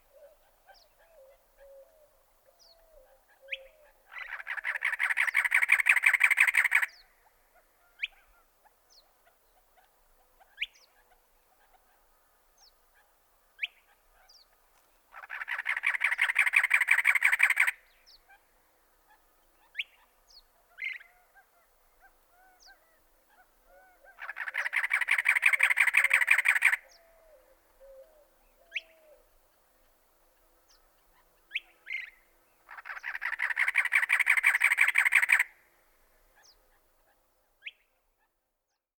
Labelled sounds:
Cactus Wren (Campylorhynchus brunneicapillus)
- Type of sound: song